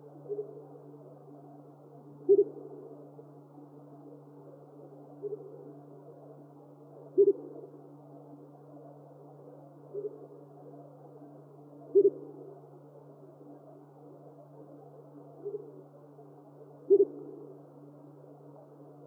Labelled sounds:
Andean Motmot (Momotus aequatorialis)
- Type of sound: song